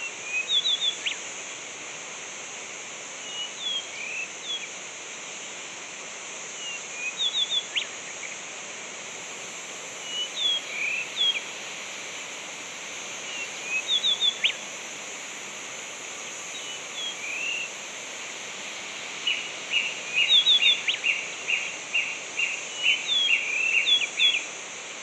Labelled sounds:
Brown Scrub Robin (Cercotrichas signata)
- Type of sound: song